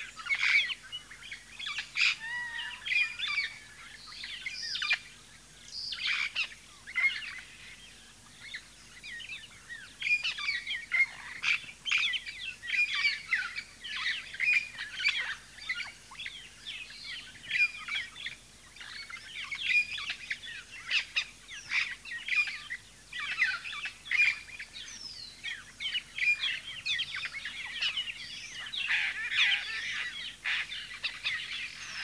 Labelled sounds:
Red-lored Amazon (Amazona autumnalis)
- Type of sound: call